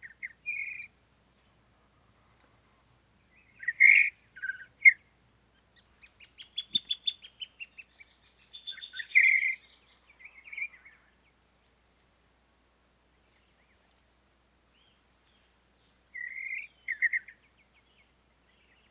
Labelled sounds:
Plain Thornbird (Phacellodomus inornatus)
- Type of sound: song